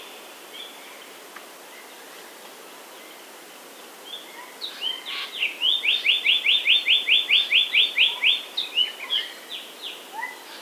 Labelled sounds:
Ashy Drongo (Dicrurus leucophaeus)
- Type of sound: song